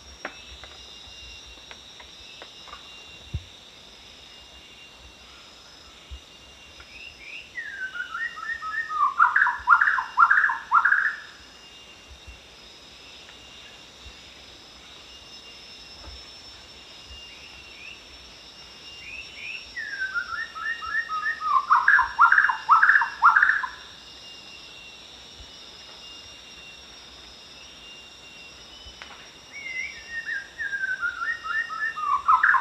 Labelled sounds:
White-crowned Shama (Copsychus stricklandii)
- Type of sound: song